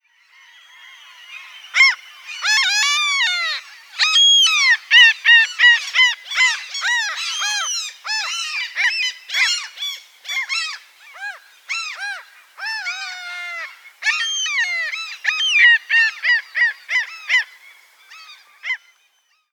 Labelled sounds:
Common Gull (Larus canus)
- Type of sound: song
- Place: Frosta, Nord-Trøndelag, Norway
- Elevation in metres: 0
- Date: 2015-07-24 09:30